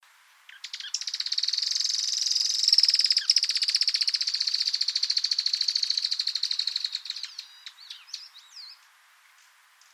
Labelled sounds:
Great Spinetail (Synallaxis hypochondriaca)
- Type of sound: song
- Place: Provincia de Sánchez Carrión, La Libertad, Peru
- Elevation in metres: 3100
- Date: 2015-06-16 10:00
- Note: response to playback near nest